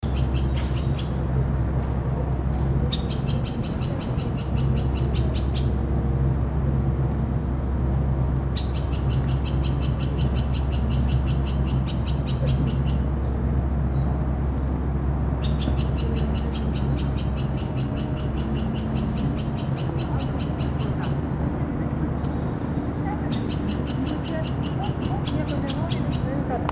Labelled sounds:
Middle Spotted Woodpecker (Dendrocoptes medius)
- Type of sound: alarm call
- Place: Senamiestis Eldership (near Vilnius), Vilniaus miesto savivaldybė, Vilniaus apskritis, Lithuania
- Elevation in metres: 100
- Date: 2019-09-07 14:00